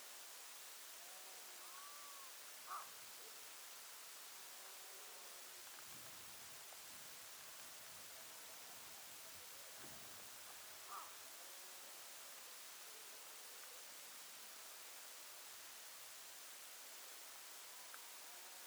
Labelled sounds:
Eurasian Bittern (Botaurus stellaris)
- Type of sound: nocturnal flight call